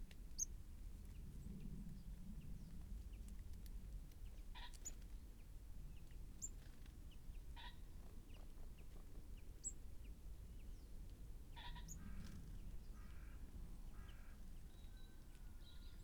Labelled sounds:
Eurasian Blue Tit (Cyanistes caeruleus)
- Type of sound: call